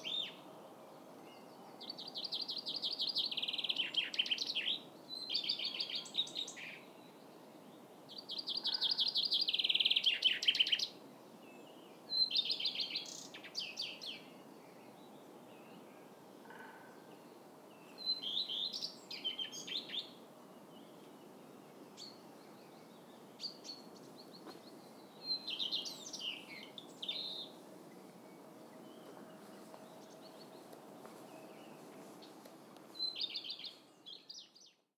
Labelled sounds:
Common Redstart (Phoenicurus phoenicurus)
- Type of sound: song